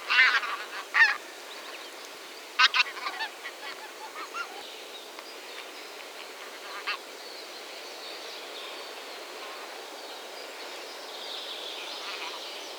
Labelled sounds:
Taiga Bean Goose (Anser fabalis)